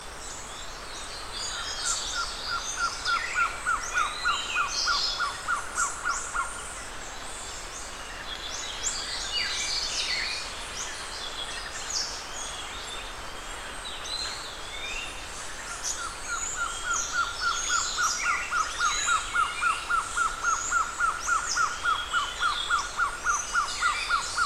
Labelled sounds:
Gartered Trogon (Trogon caligatus)
- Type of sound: ID certainty 100%. (Archiv. tape 163 side A track 30 seq. A)